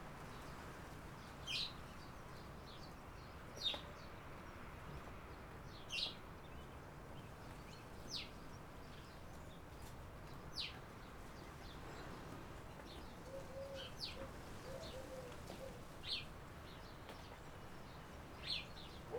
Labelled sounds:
Eurasian Collared Dove (Streptopelia decaocto)
- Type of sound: call